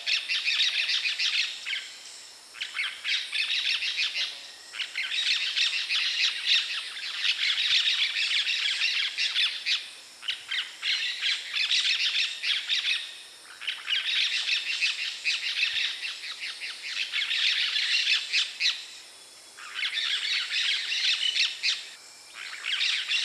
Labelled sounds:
Cobalt-winged Parakeet (Brotogeris cyanoptera)
- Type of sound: perched chorus